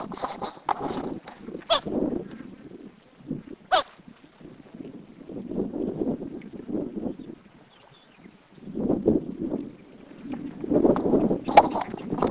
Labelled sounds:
Azure Gallinule (Porphyrio flavirostris)
- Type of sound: song
- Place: Los Llanos - Hato el Cedral, Venezuela
- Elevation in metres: 50